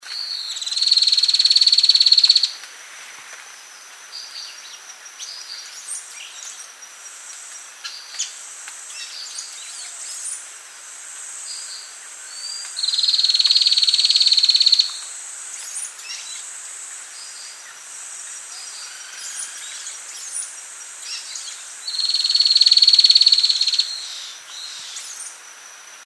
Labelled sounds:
Streak-capped Antwren (Terenura maculata)
- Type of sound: song
- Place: Reserva Ecológica de Guapiaçu, RJ, Brazil
- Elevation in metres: 300
- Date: 2005-05-08 10:00